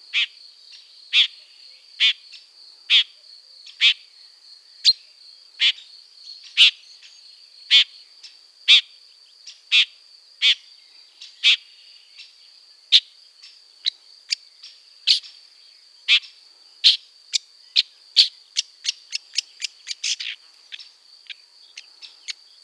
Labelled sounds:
Red-backed Shrike (Lanius collurio)